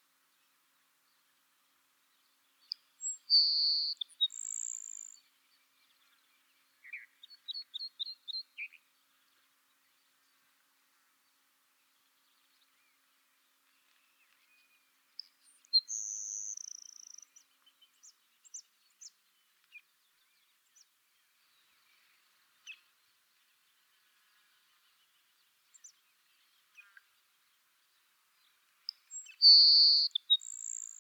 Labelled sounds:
Grassland Sparrow (Ammodramus humeralis)
- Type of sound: song